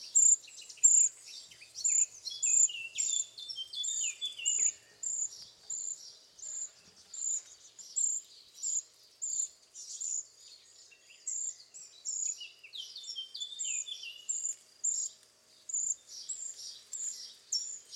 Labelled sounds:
Short-toed Treecreeper (Certhia brachydactyla)
- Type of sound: call
- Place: Raizeux, Yvelines, Île-de-France, France
- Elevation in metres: 130
- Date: 2020-06-08 18:00